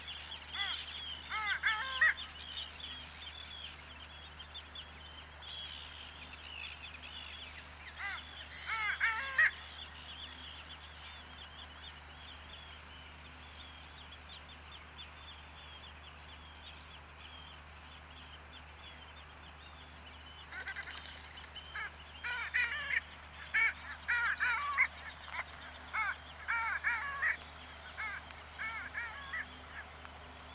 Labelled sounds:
Long-tailed Duck (Clangula hyemalis)
- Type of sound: call, flight call
- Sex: male
- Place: Ny-Ålesund, Svalbard, Norway
- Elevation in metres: 10
- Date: 2014-07-07 21:00
- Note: Zoom H6 Telinga stereo Breeding birds